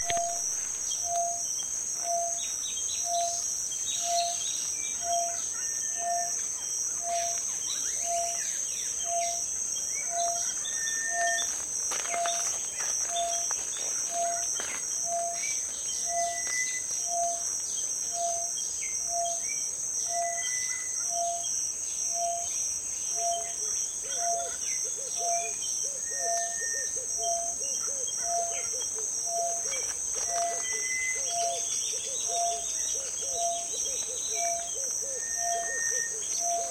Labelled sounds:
Lowland Sooty Boubou (Laniarius leucorhynchus)
- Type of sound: song
- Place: Track E of Gyankobo, Twifo, Central., Ghana
- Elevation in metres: 140
- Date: 2017-11-25 07:18